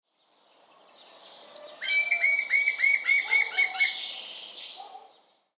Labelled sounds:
Iberian Green Woodpecker (Picus sharpei)
- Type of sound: call
- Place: Carballeira de Francos, Teo, Galicia, Spain
- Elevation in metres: 100
- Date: 2022-05-24 11:00
- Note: Yaffle from a male perched in oak